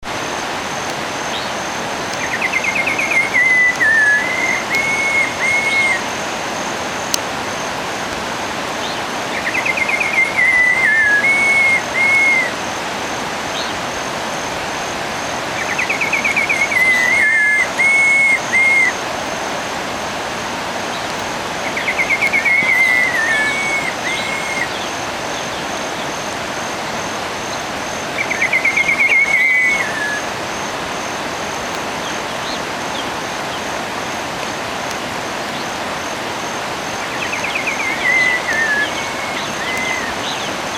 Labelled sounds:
Black-crowned Barwing (Actinodura sodangorum)
- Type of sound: song
- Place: Lo Xo pass, Vietnam
- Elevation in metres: 1300
- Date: 2009-11-07 07:00